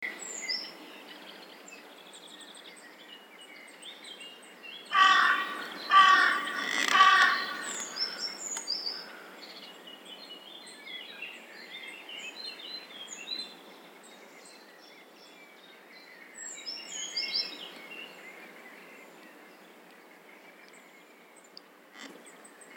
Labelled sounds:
Carrion Crow (Corvus corone)
- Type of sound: call
- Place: Bobingen / Schwettinger -in Bayern, Germany
- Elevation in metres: 516
- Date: 2019-07-14